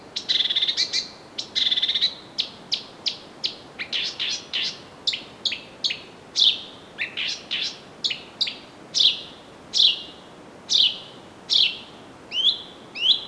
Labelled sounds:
Marsh Warbler (Acrocephalus palustris)
- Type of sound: song
- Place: Groenewoudseweg, Zeewolde, Flevoland, Netherlands
- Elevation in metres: -3
- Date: 1997-05-30 00:40
- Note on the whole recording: Nocturnal slow singer, could be mistaken for Blyth's Reed Warbler. However, speeding up the song pace every now and then, and the (for Blyth's) characteristic repeated check elements are missing. Typical Marsh elements sometimes audible (like repeated tche-psshh)